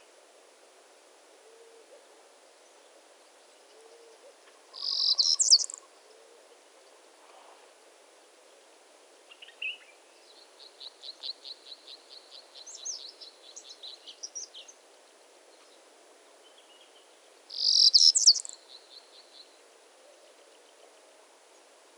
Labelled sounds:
Cinnamon-breasted Bunting (Emberiza tahapisi)
- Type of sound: call